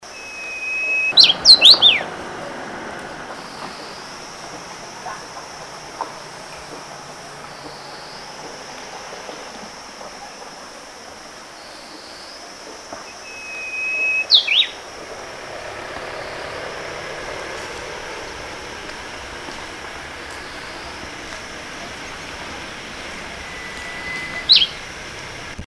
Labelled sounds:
Brown-flanked Bush Warbler (Horornis fortipes)
- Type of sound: song
- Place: Narphung, Trashigang, Bhutan
- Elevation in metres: 2100
- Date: 2012-11-21 13:00
- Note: Two birds moving through heavy brush next to a pathway below our campsite. Same birds as those in XC114832